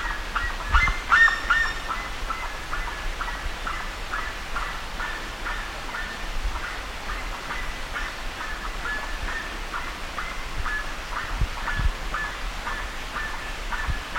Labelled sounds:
Cauca Guan (Penelope perspicax)